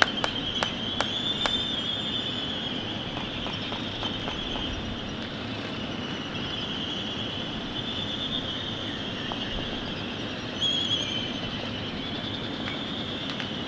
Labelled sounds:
Laysan Albatross (Phoebastria immutabilis)